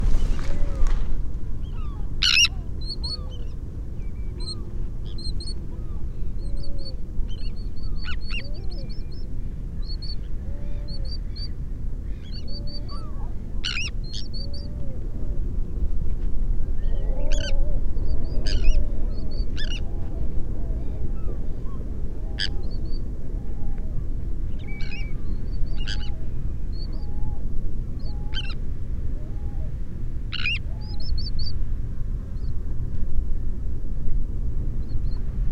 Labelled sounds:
Sandwich Tern (Thalasseus sandvicensis)
- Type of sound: flight call
- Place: Ireland (near Tacumshane), Wexford, County Wexford, Ireland
- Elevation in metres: 0
- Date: 2021-08-25 09:00